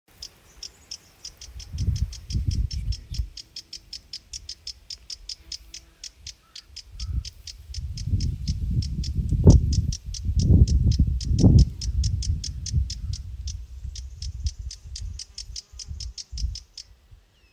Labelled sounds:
Hume's Bush Warbler (Horornis brunnescens)
- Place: Pelela Pass, Bhutan
- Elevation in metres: 3400
- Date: 2021-02-22 08:00